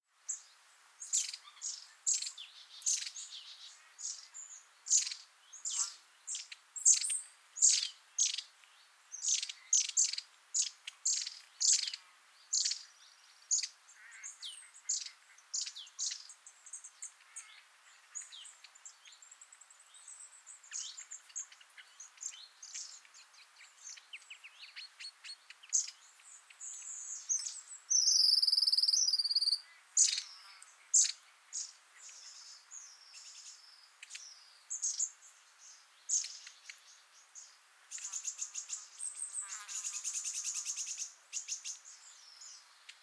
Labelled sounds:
Long-tailed Tit (Aegithalos caudatus)
- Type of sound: call
- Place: Réserve Naturelle Nationale du Marais d'Orx (near Labenne), Landes, Nouvelle-Aquitaine, France
- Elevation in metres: 0
- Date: 2022-08-18 09:00